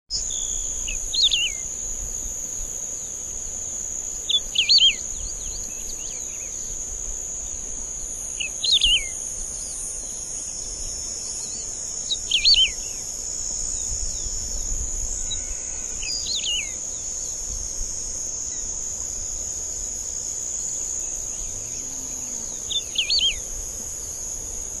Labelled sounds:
Wedge-tailed Grass Finch (Emberizoides herbicola)
- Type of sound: song
- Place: Valle del Lunarejo, Rivera Department, Uruguay
- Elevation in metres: 320
- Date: 2014-12-29 10:00